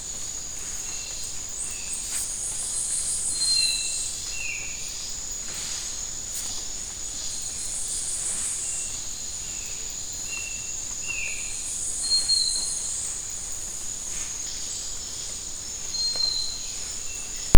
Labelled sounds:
Berlepsch's Tinamou (Crypturellus berlepschi)
- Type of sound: song
- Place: Silanche Bird Sanctuary, Ecuador
- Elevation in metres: 400
- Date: 2022-01-22 08:20